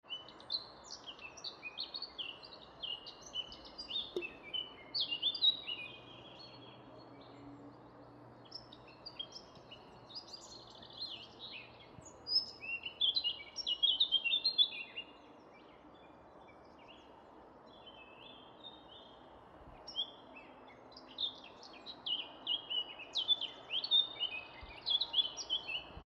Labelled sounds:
Eurasian Blackcap (Sylvia atricapilla)
- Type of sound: song
- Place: Gmina Pszczyna (near Pszczyna), pszczyński, śląskie, Poland
- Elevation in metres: 240
- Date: 2016-04-04 08:00